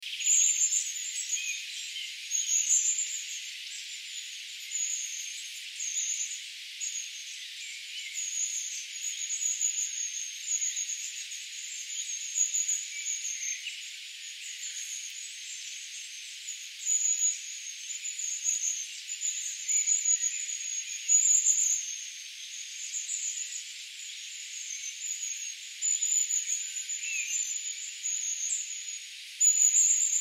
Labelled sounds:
Long-tailed Tit (Aegithalos caudatus)
- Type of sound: call
- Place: Rostrup, Ammerland, Niedersachsen, Zwischenahner Meer, Germany
- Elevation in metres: 10
- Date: 2015-05-12 20:31
- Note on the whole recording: a flock in continous motion in bushes by the lake, differnt type of call at the end of recording